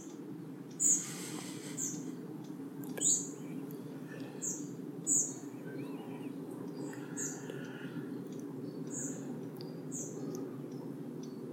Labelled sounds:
Spotted Flycatcher (Muscicapa striata)
- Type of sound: call